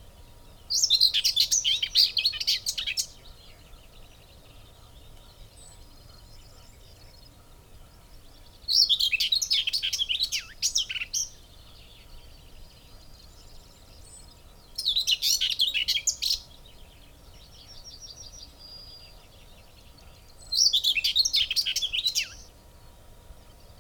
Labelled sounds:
Common Whitethroat (Curruca communis)
- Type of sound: song